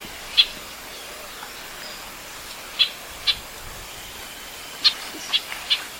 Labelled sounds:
White-browed Triller (Lalage moesta)
- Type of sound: call
- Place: Yamdena, West Maluku Tenggara, Maluku, Indonesia
- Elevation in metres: 90
- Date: 2014-10-21 16:30